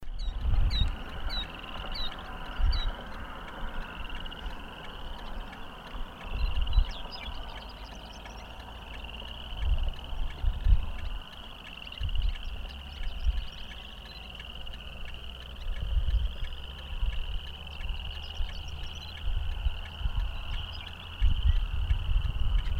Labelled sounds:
Sanderling (Calidris alba)
- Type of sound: call, car hazards
- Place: Mile 6 Split Pond, Glacier County, Montana, United States
- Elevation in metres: 1200
- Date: 2015-05-23 13:31